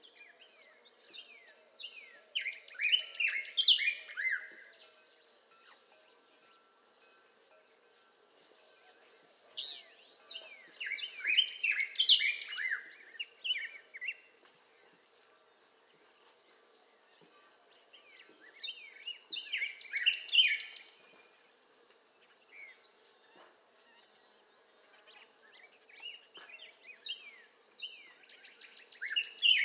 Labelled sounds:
Yellow Grosbeak (Pheucticus chrysopeplus)